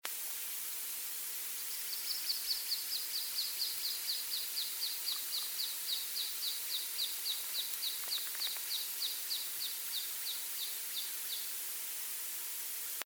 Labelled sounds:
Little Thornbird (Phacellodomus sibilatrix)
- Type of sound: song
- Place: Estancia Perforacion, Santa Cruz dept., Bolivia
- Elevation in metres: 480
- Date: 2001-09-26 18:00
- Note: Natural long song from unseen individual in moderately open chaco vegetation with short grass amid clumps of shrubs